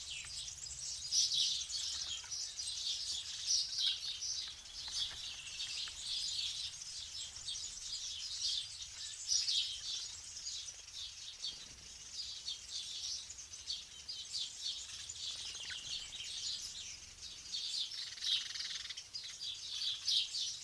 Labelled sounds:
House Sparrow (Passer domesticus)